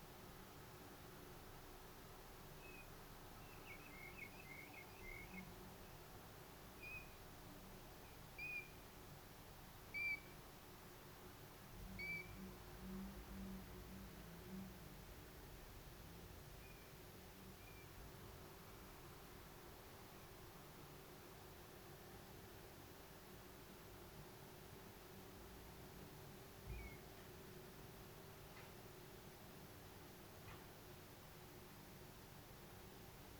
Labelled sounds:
European Golden Plover (Pluvialis apricaria)
- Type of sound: nocturnal flight call, song
- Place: Great Britain (near Ashton-in-Makerfield), Greater Manchester, England, United Kingdom
- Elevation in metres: 50
- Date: 2021-04-28 23:34
- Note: recorded on unattended Olympus LS-P4 in suburban garden. European Golden Plover on nocturnal migration giving usual flight call, but also some song